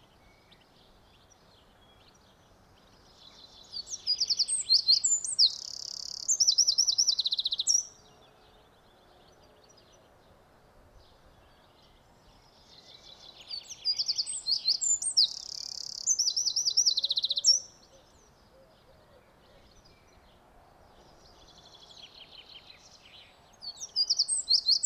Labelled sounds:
Eurasian Wren (Troglodytes troglodytes)
- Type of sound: song